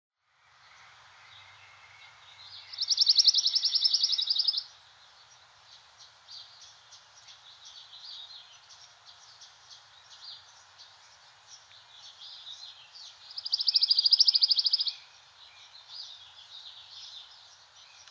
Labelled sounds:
Pine Warbler (Setophaga pinus)
- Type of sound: song
- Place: Coronado, San Diego County, California, United States
- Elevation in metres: 0
- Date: 2013-04-15 09:00
- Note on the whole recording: wintering vagrant singing from pines